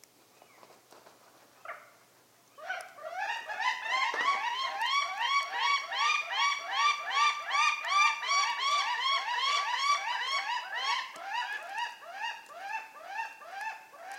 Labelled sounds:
Northern Goshawk (Accipiter gentilis)
- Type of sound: call